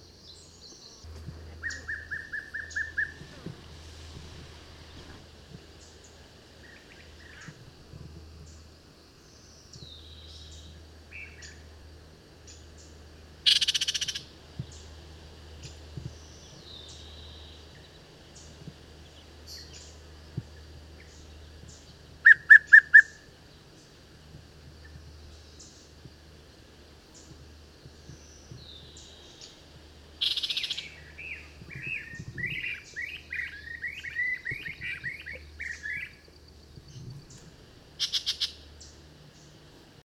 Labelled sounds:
Yellow-breasted Chat (Icteria virens)